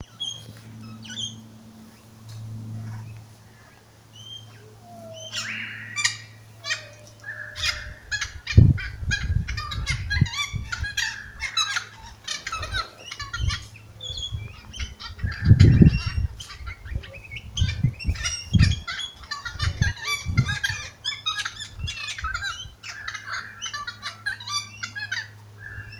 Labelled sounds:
Noisy Friarbird (Philemon corniculatus)
- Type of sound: song
- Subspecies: monachus
- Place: Faulconbridge, Blue Mountains City Council, New South Wales, Australia
- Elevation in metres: 480
- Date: 2018-11-17 11:34